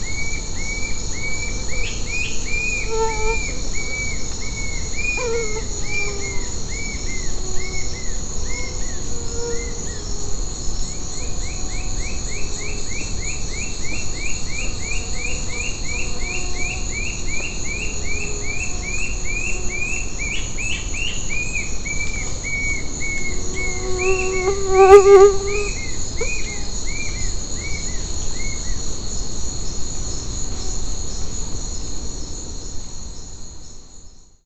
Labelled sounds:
Black-breasted Puffbird (Notharchus pectoralis)